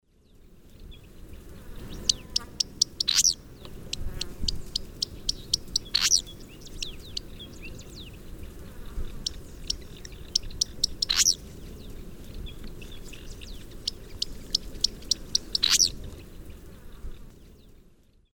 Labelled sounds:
Short-tailed Field Tyrant (Muscigralla brevicauda)
- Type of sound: flight song
- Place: Guayas: "Ecuasal", near Salinas, Santa Elena Peninsula, Ecuador
- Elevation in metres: 10